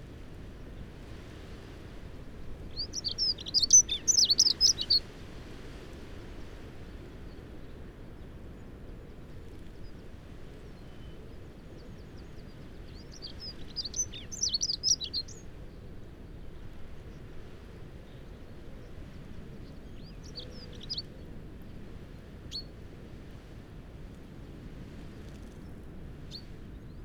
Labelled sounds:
Dunnock (Prunella modularis)
- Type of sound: call, song
- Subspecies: occidentalis
- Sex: male
- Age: adult
- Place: Ryedale District (near Helperthorpe), North Yorkshire, England, United Kingdom
- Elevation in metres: 80
- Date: 2022-04-07 06:18